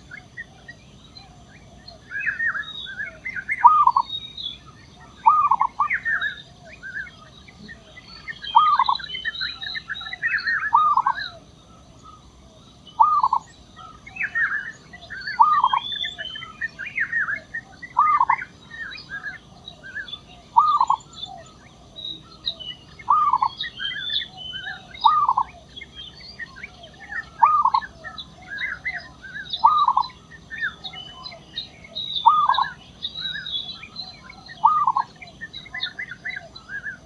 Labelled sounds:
Zebra Dove (Geopelia striata)
- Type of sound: song